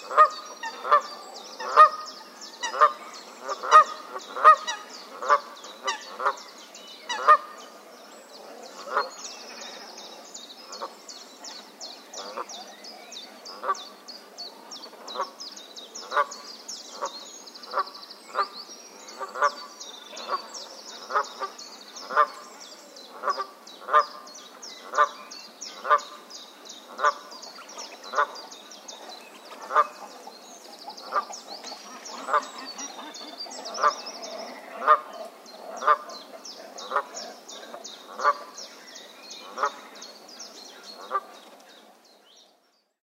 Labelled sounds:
Canada Goose (Branta canadensis)
- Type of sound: call